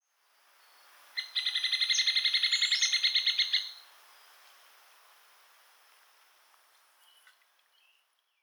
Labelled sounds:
Grey-capped Pygmy Woodpecker (Yungipicus canicapillus)
- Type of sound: call
- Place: Phou Sam Soum, Xiangkhouang, Laos
- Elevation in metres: 2200
- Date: 2023-04-23 16:00